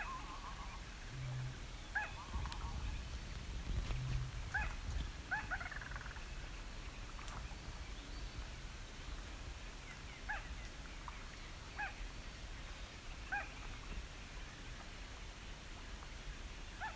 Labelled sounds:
Little Crake (Zapornia parva)
- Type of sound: song